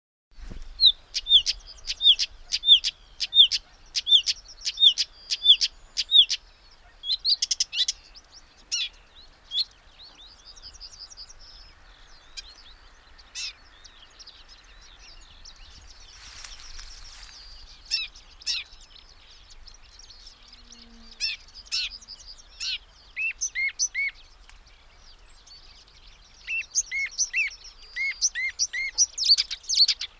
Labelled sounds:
Blyth's Reed Warbler (Acrocephalus dumetorum)
- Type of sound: song
- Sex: male
- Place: Działdowo (near Kurki), działdowski, warmińsko-mazurskie, Poland
- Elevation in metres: 140
- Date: 2018-07-05 06:00